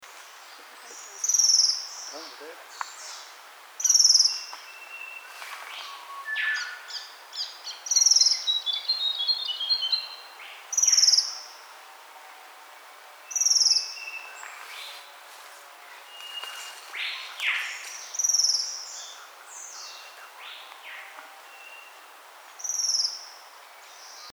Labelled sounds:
Mountain Peltops (Peltops montanus)
- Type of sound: song
- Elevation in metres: 2700
- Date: 2013-07-24 12:33